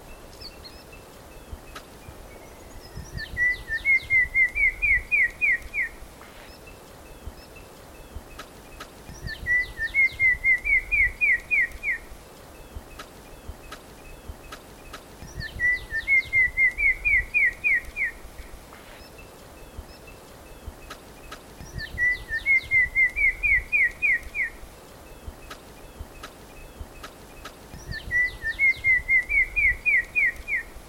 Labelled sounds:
White-browed Antpitta (Hylopezus ochroleucus)
- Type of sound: song
- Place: Tianguá, Tianguá, State of Ceará, Brazil
- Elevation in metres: 800
- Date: 2014-01-04 11:00